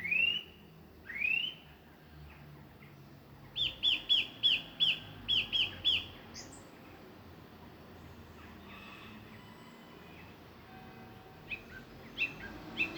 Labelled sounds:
Song Thrush (Turdus philomelos)
- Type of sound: song